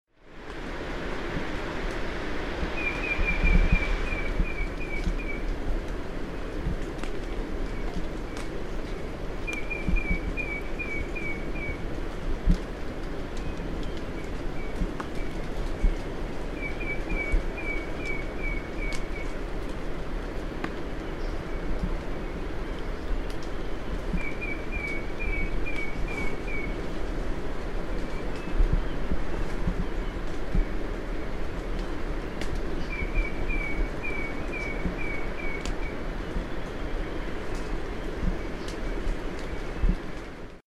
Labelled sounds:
Cajamarca Antpitta (Grallaria cajamarcae)
- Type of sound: song
- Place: Bosque Paja Blanca, Chotas, Cajamarca, Peru
- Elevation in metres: 2970
- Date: 2008-08-06 7:48